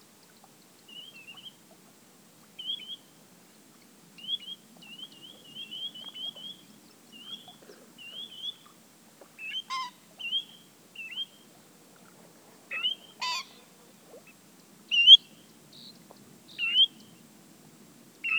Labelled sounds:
Grey-tailed Tattler (Tringa brevipes)